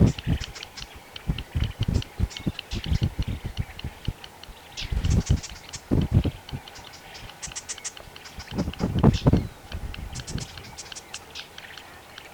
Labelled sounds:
Yellow Rail (Coturnicops noveboracensis)
- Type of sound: song
- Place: Monte Vista NWR, Rio Grande Co., Colorado, United States
- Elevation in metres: 2300
- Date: 2022-07-23 6:05